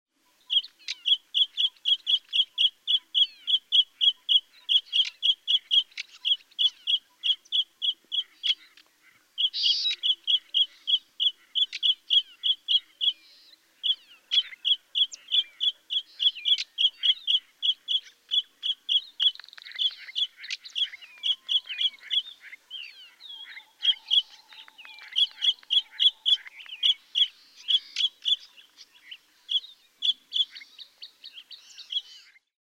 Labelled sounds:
Rosy-throated Longclaw (Macronyx ameliae)
- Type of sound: song
- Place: Kalwelwa area, Mwinilunga, North-Western province, Zambia
- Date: 2019-09-21 06:30